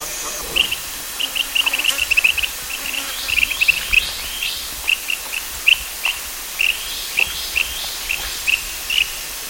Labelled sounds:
Rainbow Bee-eater (Merops ornatus)
- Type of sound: call, flight call
- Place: Pantar Island, near Bagang, Indonesia
- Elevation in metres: 80
- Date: 2014-10-09 16:00